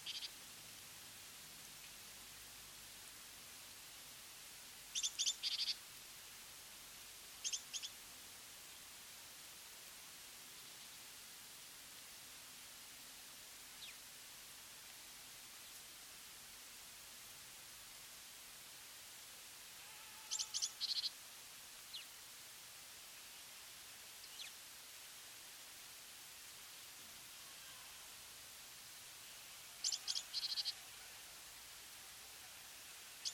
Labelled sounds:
Great Tit (Parus major)
- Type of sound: call